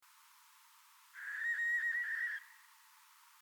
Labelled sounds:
Western Barn Owl (Tyto alba)
- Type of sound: call
- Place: Lommel, Limburg, Vlaanderen, Belgium
- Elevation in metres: 20
- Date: 2018-10-14 04:39